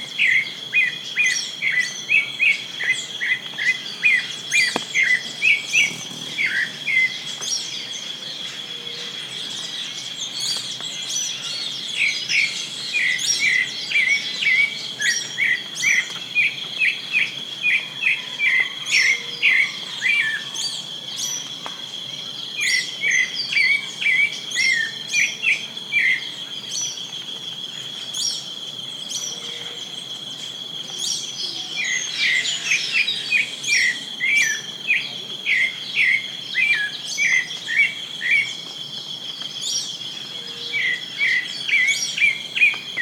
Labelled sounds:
Pale-breasted Thrush (Turdus leucomelas)
- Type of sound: song